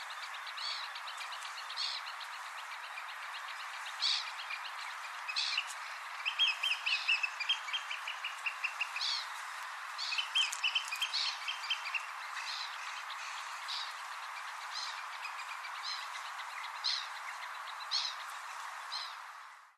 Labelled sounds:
Eurasian Oystercatcher (Haematopus ostralegus)
- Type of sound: call